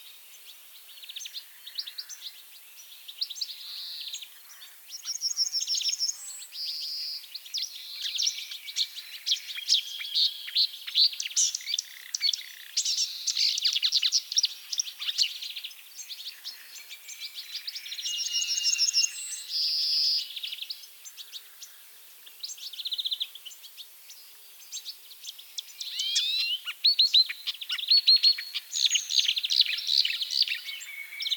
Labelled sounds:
Marsh Warbler (Acrocephalus palustris)
- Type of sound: song